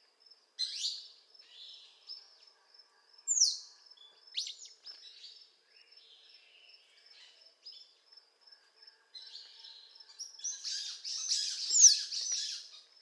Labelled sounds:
Rose-throated Becard (Pachyramphus aglaiae)
- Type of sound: call